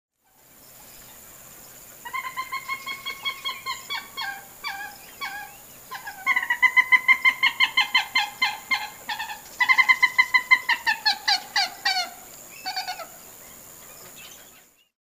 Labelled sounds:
Common Gallinule (Gallinula galeata)
- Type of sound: call
- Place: Vendel Road, Salton Sea NWR, Brawley, Imperial County, California, United States
- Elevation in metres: -70
- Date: 2019-08-02 18:09
- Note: about three birds